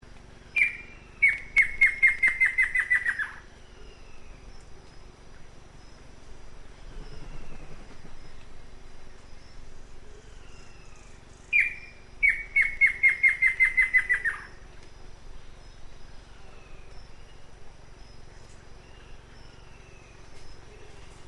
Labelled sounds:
White-lined Antbird (Myrmoborus lophotes)
- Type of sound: song
- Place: Manu Learning Center, Madre de Dios, Peru
- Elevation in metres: 500
- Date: 2011-05-29 05:50
- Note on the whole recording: same recording session as XC122274. bird moving through low understory in heavy successional growth. boat motor heard faintly